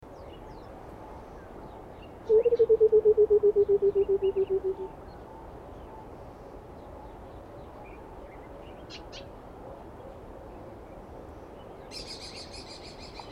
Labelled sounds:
White-browed Coucal (Centropus superciliosus)
- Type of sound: song
- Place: Mwekera Dam, Copperbelt Province, Zambia
- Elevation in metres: 1200
- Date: 2023-09-10